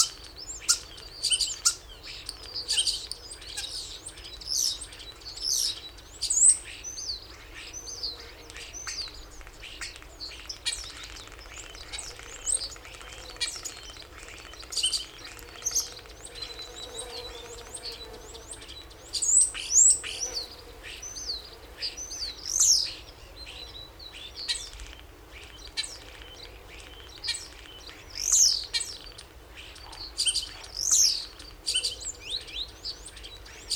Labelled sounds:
Common Starling (Sturnus vulgaris)
- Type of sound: song